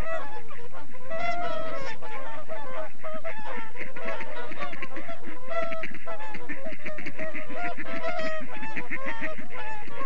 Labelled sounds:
Whooper Swan (Cygnus cygnus)
- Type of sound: nocturnal flight call